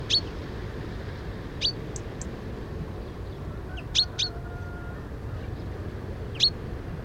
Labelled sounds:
Common Chaffinch (Fringilla coelebs)
- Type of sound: call
- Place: Arrondissement de Bayeux (near Cricqueville-en-Bessin), Calvados, Normandy, France
- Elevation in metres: 20
- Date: 2021-12-24 11:08